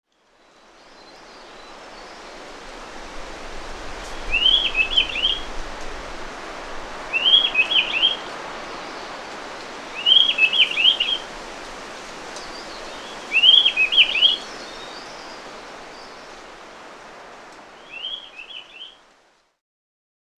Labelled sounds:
White-browed Bush Robin (Tarsiger indicus)
- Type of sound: song
- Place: Mount Fansipan, Vietnam
- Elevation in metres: 2800